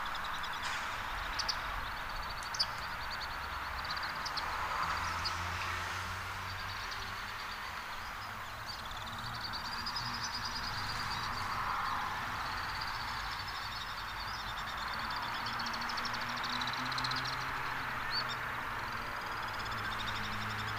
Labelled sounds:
Alpine Swift (Tachymarptis melba)